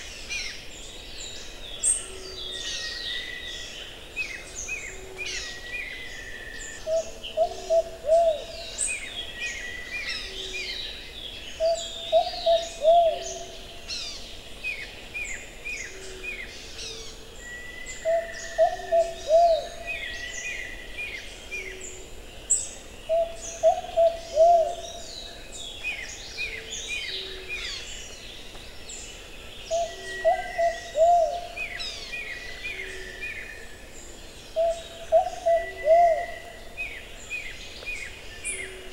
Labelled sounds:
Short-billed Pigeon (Patagioenas nigrirostris)
- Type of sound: song